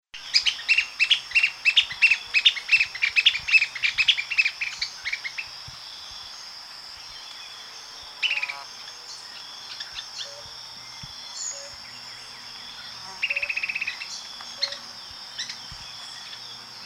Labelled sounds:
Yellow Tyrannulet (Capsiempis flaveola)
- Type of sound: call, song
- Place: Nirgua area, San Felipe, Venezuela
- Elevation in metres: 950
- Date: 2007-08-16